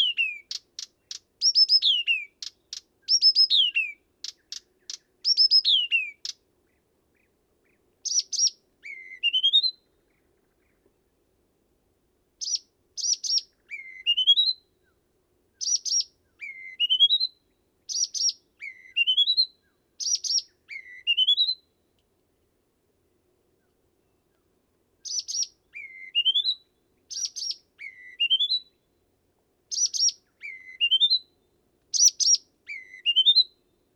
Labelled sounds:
Blyth's Reed Warbler (Acrocephalus dumetorum)
- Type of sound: song